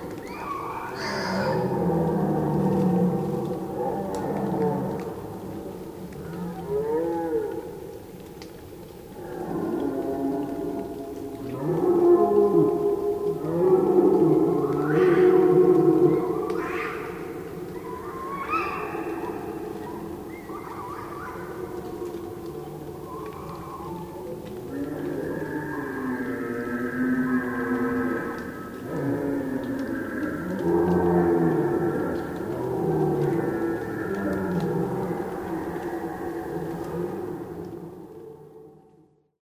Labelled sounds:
Tawny Owl (Strix aluco)